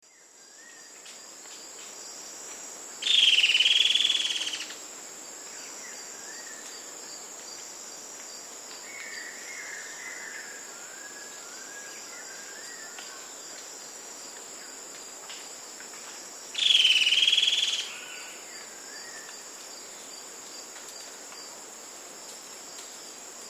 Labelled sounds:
Spot-throated Woodcreeper (Certhiasomus stictolaemus)
- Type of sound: song
- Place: Cristalino Jungle Lodge, MT, Brazil
- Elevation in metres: 260
- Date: 2013-08-15 10:00